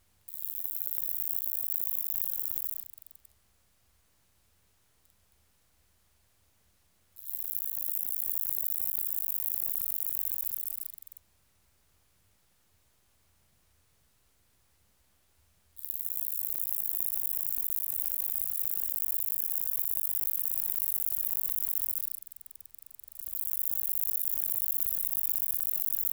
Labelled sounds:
Long-winged Conehead (Conocephalus fuscus)
- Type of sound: calling song
- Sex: male
- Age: adult
- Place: Ooipolder Nijmegen, Netherlands
- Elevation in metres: 10
- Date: 1993-09-13
- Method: studio recording
- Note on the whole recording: m, roep, minimaal 4cm, mic soms overstuurd, 22,6°C, setting:3,5